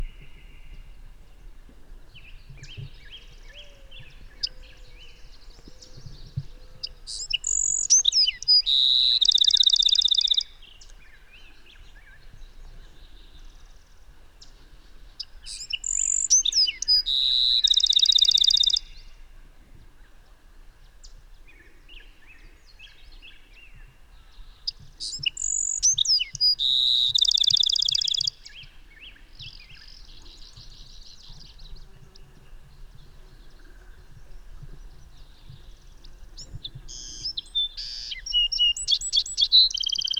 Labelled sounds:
Bewick's Wren (Thryomanes bewickii)
- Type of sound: song
- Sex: male
- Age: adult
- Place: Clover Creek, Lincoln County, Nevada, United States
- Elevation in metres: 1400
- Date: 2021-05-14 06:30
- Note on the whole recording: Bird singing 3m up a Box Elder, cottonwood, willow riparian